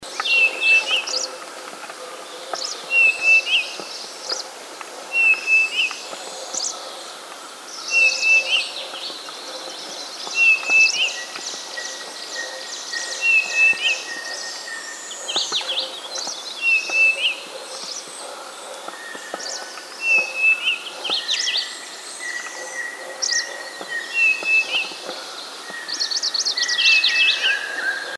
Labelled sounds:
Grey-headed Bullfinch (Pyrrhula erythaca)
- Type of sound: song
- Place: Baxi forest, nr RuoErGai (lower section) Sichuan, China
- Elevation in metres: 3100
- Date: 2014-06-09 09:07